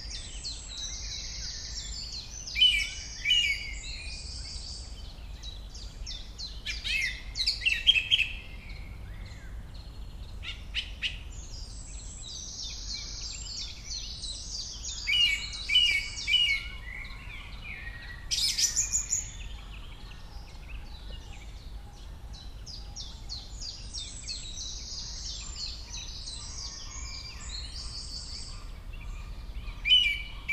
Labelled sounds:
Song Thrush (Turdus philomelos)
- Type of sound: song